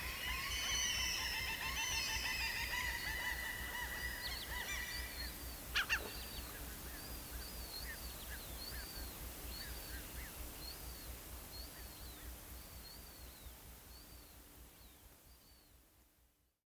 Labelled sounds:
Common Gull (Larus canus)